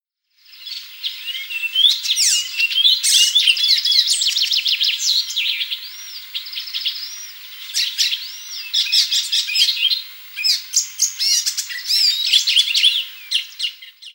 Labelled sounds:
Icterine Warbler (Hippolais icterina)
- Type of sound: song
- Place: Staupshaugen, Levanger, Nord-Trøndelag, Norway
- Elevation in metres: 20
- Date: 2014-05-29 08:00